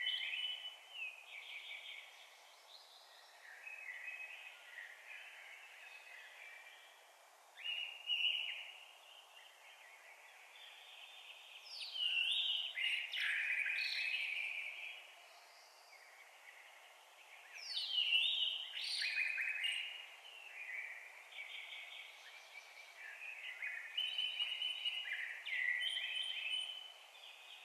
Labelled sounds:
Chinese Blackbird (Turdus mandarinus)